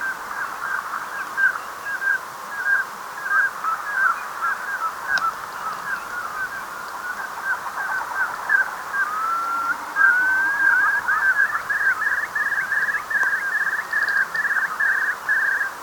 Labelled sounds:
Common Scoter (Melanitta nigra)
- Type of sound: song